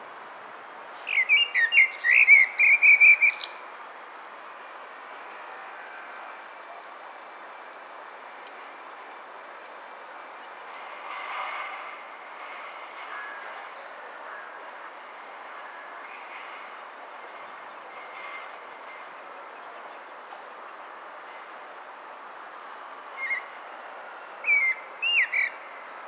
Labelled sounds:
Common Blackbird (Turdus merula)
- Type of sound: song
- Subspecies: merula
- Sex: male
- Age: adult
- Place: Paris, Arrondissement de Paris, Île-de-France, France
- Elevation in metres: 50
- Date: 2020-03-03 15:30
- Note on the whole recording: Bird singing from a post in a public park. Background noise: traffic, airplanes Edits: -6dB HPF at 1200Hz Equipment: Sennheiser ME66 + Olympus LS-12